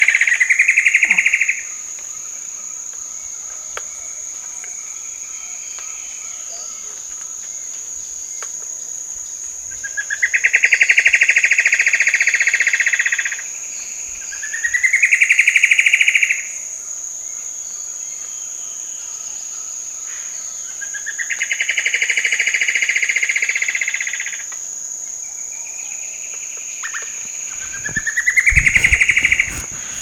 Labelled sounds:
Plumbeous Antbird (Myrmelastes hyperythrus)
- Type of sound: call, song
- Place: Manu Wildlife Centre, Madre de Dios, Peru
- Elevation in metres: 300
- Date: 2008-05-24 09:15